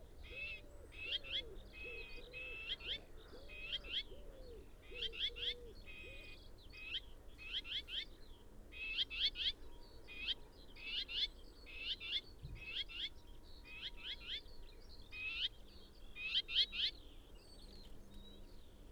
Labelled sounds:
Common Whitethroat (Curruca communis)
- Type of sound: call
- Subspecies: communis
- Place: Ryedale District (near West Lutton), North Yorkshire, England, United Kingdom
- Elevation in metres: 80
- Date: 2023-07-07 06:29